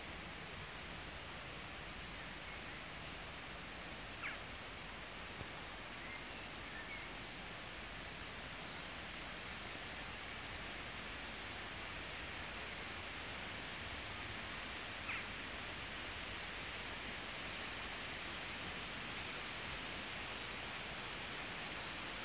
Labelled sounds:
River Warbler (Locustella fluviatilis)
- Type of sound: song